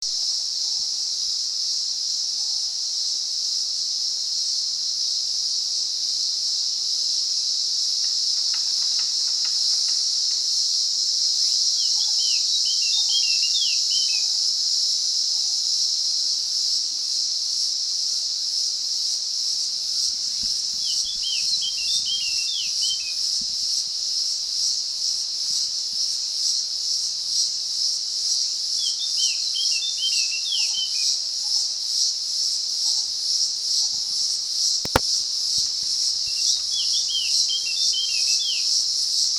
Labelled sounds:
Yellow-ringed White-eye (Heleia wallacei)
- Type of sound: song
- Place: Puarlolo, Flores, Indonesia
- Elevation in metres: 500
- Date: 2011-12-11 8:00